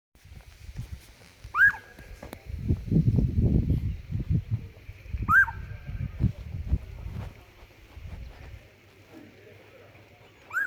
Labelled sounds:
Rusty-cheeked Scimitar Babbler (Erythrogenys erythrogenys)
- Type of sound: song
- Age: adult
- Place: Rupnagar (near Barari), Ropar Division, Punjab, India
- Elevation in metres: 340
- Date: 2023-02-04 09:00
- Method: in the hand